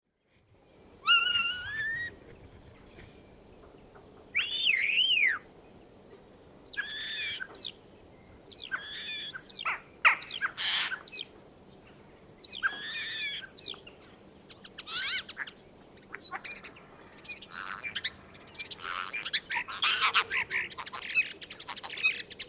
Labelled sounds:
Common Starling (Sturnus vulgaris)
- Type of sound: song
- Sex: male
- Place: Helgøya, Ringsaker, Hedmark, Norway
- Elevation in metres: 280
- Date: 2017-03-26 08:33
- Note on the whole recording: Same bird as XC361388